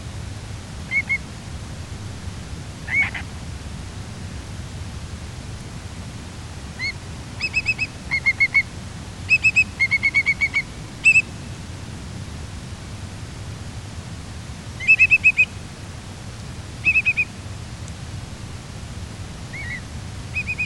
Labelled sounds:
Eurasian Whimbrel (Numenius phaeopus)
- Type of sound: nocturnal flight call